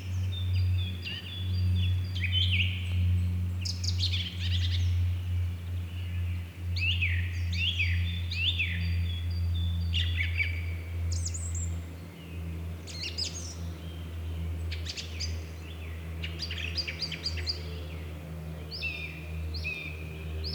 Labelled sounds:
Song Thrush (Turdus philomelos)
- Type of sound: song